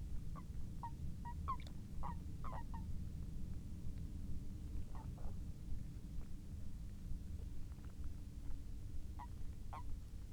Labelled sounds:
Common Toad (Bufo bufo)
- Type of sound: advertisement call